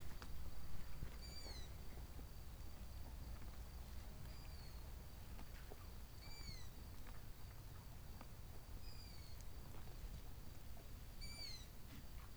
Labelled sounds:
Long-eared Owl (Asio otus)
- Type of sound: begging call, hatchling or nestling
- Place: Basalto - Clube de Campo, São Bartolomeu de Regatos, Portugal
- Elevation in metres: 140
- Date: 2023-07-10 23:40